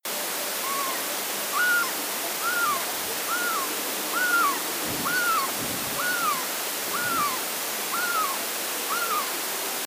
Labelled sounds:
Great Spotted Cuckoo (Clamator glandarius)
- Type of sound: nocturnal flight call
- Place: Tierra de Barros (near Hornachos), Badajoz, Extremadura, Spain
- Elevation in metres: 550
- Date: 2020-04-19 00:30
- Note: High-pass 500hz Normalized -6db Sound-trapped